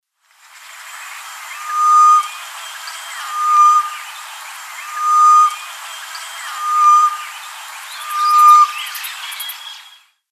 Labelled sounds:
Grey-headed Bushshrike (Malaconotus blanchoti)
- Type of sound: song
- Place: Kerio Valley, Kenya
- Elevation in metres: 1125
- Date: 2012-03-01 17:00